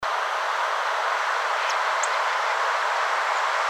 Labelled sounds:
Little Bunting (Emberiza pusilla)
- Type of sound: call
- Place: Chhume lodge, Bhutan
- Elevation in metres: 2900
- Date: 2019-11-12 07:00